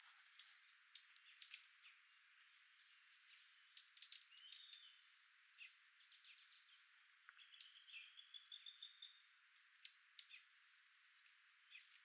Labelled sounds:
Ashy-throated Bush Tanager (Chlorospingus canigularis)
- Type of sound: call, song
- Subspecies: conspicillatus
- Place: Mindo (near San Carlos), Cantón San Miguel de Los Bancos, Pichincha, Ecuador
- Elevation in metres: 1500
- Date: 2023-08-07 10:30